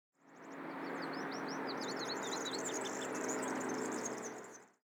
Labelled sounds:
Willow Warbler (Phylloscopus trochilus)
- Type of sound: song
- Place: El Vallès Oriental (near Granollers), Barcelona, Catalunya, Spain
- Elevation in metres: 100
- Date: 2019-03-20 11:30